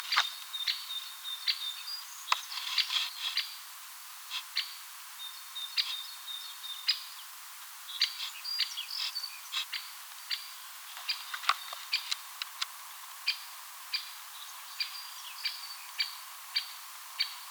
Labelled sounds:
Great Spotted Woodpecker (Dendrocopos major)
- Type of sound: drumming
- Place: Rechka Mishiha village at Baikal Ringing Station, Tankhoy, Irkutsk, Russian Federation
- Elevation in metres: 461
- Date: 2018-05-26 06:32